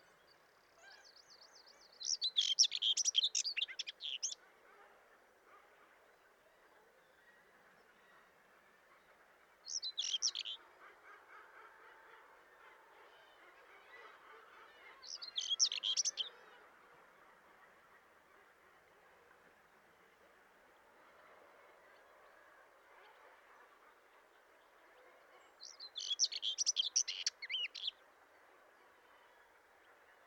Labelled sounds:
Common Whitethroat (Curruca communis)